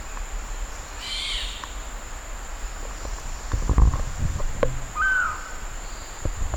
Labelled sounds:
Sao Tome Oriole (Oriolus crassirostris)
- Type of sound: call
- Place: Monte Carmo, Sao Tome
- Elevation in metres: 130
- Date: 2016-08-13 12:00